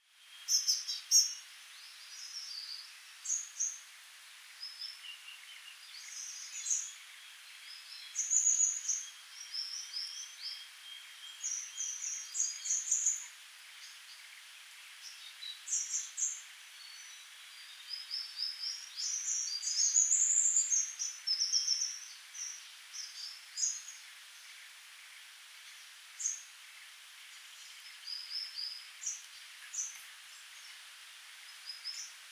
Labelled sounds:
White-bellied Erpornis (Erpornis zantholeuca)
- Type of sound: call
- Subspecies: tyrannulus
- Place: Nam Kat Yorla Pa (waterfall road), Oudomxay, Laos
- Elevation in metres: 800
- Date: 2021-03-08 09:15